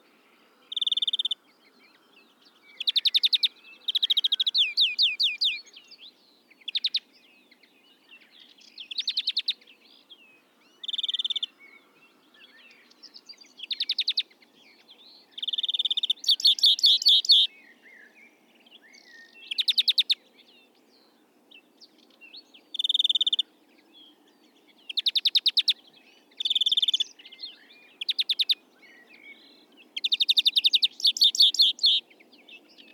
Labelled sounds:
European Greenfinch (Chloris chloris)
- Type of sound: call
- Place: Hässlö, Västerås, Sweden
- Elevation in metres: 10
- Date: 2015-05-16 05:42
- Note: Calls from a bird in a bush. Seemed anxious, perhaps I was close to the nest